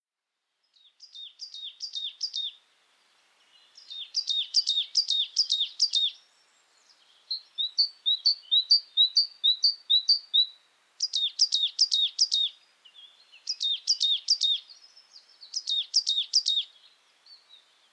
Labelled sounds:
Great Tit (Parus major)
- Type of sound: song
- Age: adult
- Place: Kolgu, Kuusalu Parish, Harju maakond, Estonia
- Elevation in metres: 100
- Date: 2021-06-28 04:30
- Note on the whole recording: Mimicking Coal Tit. HPF NR